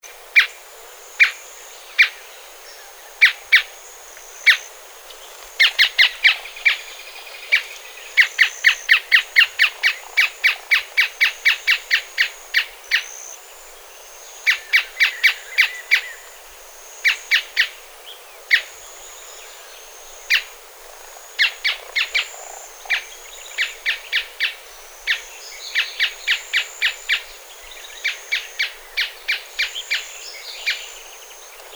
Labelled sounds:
Rusty-backed Antwren (Formicivora rufa)
- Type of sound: chamado
- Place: Área 10 - Consultoria Terracal, Guadalupe-PI, Piauí, Brazil
- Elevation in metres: 210
- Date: 2015-03-25 06:50
- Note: remarks:Fêmea - percebi alguns bandos de 2 a 3 fêmeas com um macho; habitat:Cerrado/Caatinga; recorder:Sony PCM-M10; microphone:Sennheiser ME-066; volume setting:5.; weather:Ensolarado